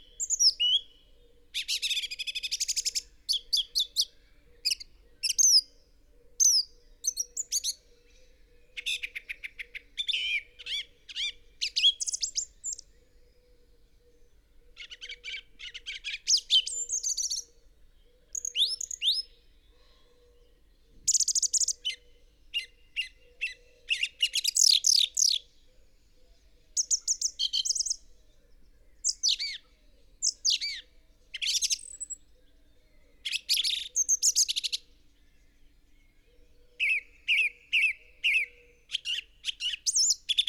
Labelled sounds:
Song Thrush (Turdus philomelos)
- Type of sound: song